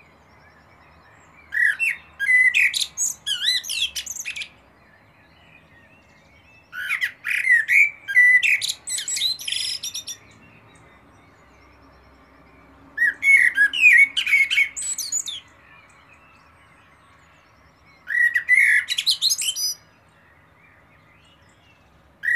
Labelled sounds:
Common Blackbird (Turdus merula)
- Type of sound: song